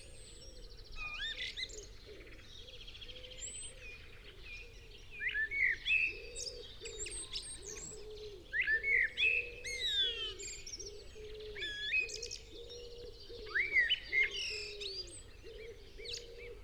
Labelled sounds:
Common Blackbird (Turdus merula)
- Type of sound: song